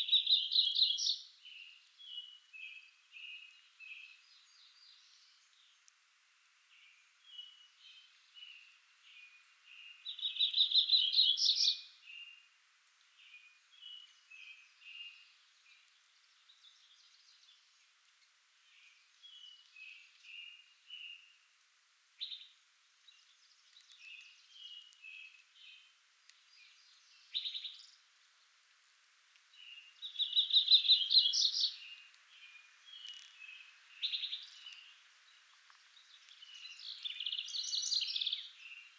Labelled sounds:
Audubon's Warbler (Setophaga auduboni)
- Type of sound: song